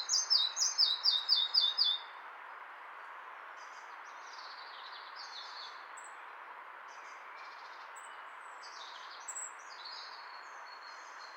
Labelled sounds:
Red-breasted Flycatcher (Ficedula parva)
- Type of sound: song